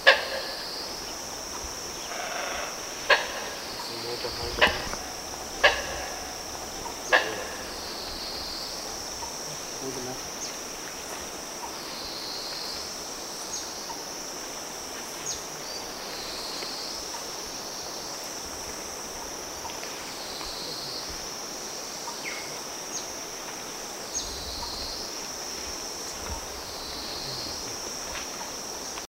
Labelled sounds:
Rufous-necked Hornbill (Aceros nipalensis)
- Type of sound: call